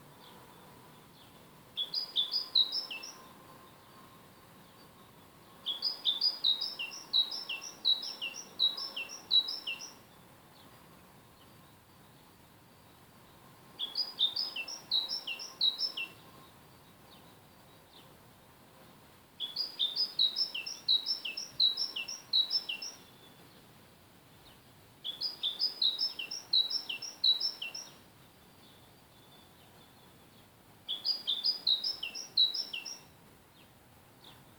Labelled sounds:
Great Tit (Parus major)
- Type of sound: song